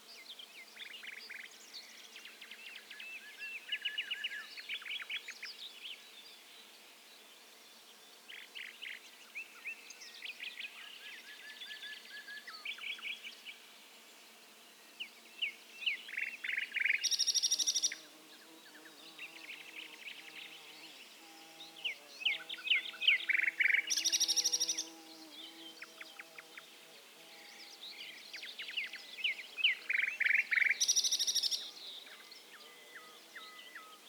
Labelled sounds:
Common Nightingale (Luscinia megarhynchos)
- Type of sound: song